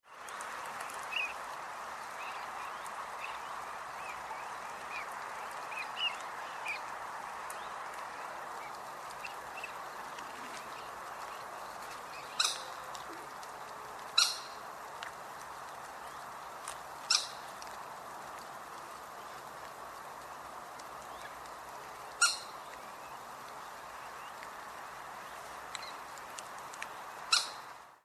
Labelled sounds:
Eurasian Coot (Fulica atra)
- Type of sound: begging call
- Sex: female
- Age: adult, juvenile
- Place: Genneper Parken, Eindhoven, Noord-Brabant, Netherlands
- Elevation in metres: 20
- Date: 2020-07-13 11:00